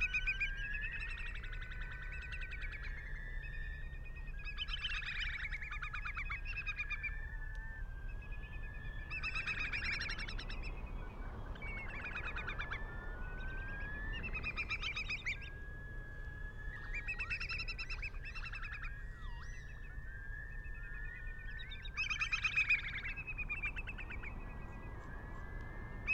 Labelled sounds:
Eurasian Whimbrel (Numenius phaeopus)
- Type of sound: call